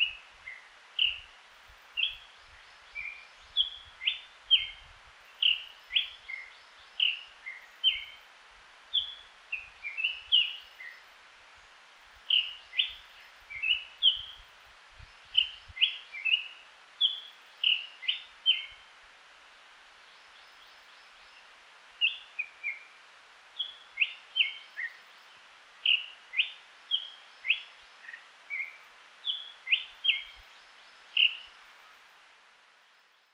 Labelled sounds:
Blue-winged Leafbird (Chloropsis moluccensis)
- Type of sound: song
- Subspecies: kinneari
- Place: Nam Kat Yorla Pa (waterfall road), Oudomxay, Laos
- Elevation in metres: 850
- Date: 2024-04-01 05:45